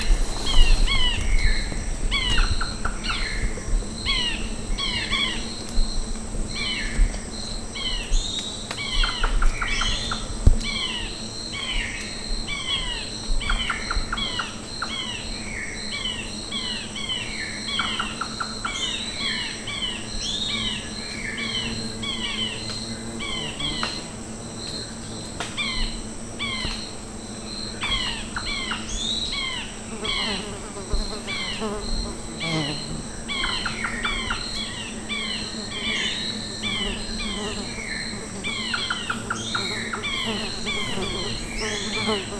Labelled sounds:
Dusky-chested Flycatcher (Myiozetetes luteiventris)
- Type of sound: song
- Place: Los Indios, Pando, BO, Bolivia
- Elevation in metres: 150
- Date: 2005-10-10 08:42
- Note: track T134. Habitat: Tall riverine forest. Weather: Clear, humid. Perch height: 20m. Distance to observer: 10m. Id-ed by: sight. Sex of main vocalizer: M. Number vocalizing: 1